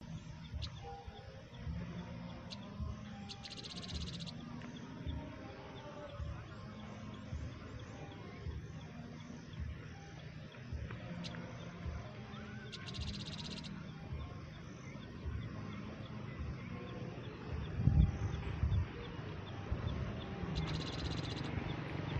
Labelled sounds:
Red-cheeked Cordon-bleu (Uraeginthus bengalus)
- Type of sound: alarm call
- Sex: male
- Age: adult
- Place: Mandegee farm, Kenya
- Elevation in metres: 1500
- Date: 2022-03-09 18:56
- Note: cause of alarm unknown